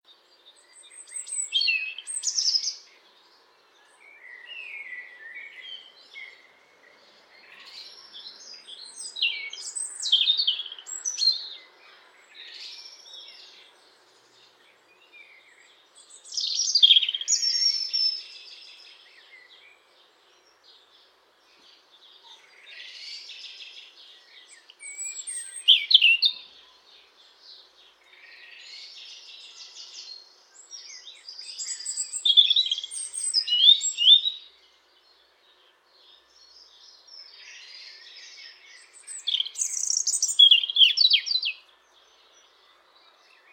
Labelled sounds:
European Robin (Erithacus rubecula)
- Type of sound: song
- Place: Geel, Antwerpen, Vlaanderen, Belgium
- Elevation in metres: 20
- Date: 2020-05-03 18:45